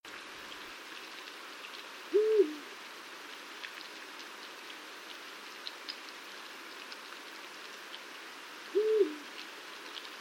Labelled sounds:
Eurasian Eagle-Owl (Bubo bubo)
- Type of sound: call
- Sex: male
- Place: Torsken Municipality, Troms, Norway
- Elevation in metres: 300
- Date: 2015-04-02 22:30